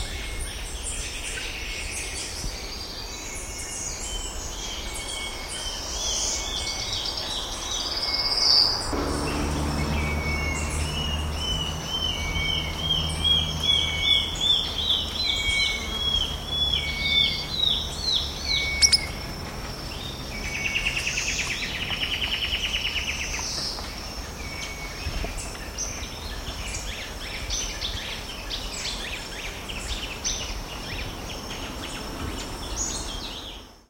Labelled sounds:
Grey Antwren (Myrmotherula menetriesii)
- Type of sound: song